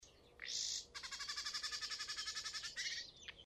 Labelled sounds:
Common Nightingale (Luscinia megarhynchos)
- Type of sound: call
- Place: Palude del Busatello, Verona, Veneto, Italy
- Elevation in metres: 10
- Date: 2017-04-24 09:00
- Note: Twenty bleating units, +6 dB gain, Hi Pass filtered 160 Hz